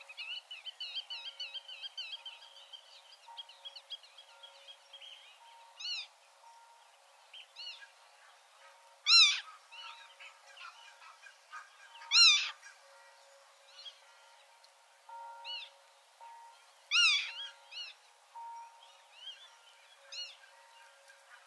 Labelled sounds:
Black-tailed Godwit (Limosa limosa)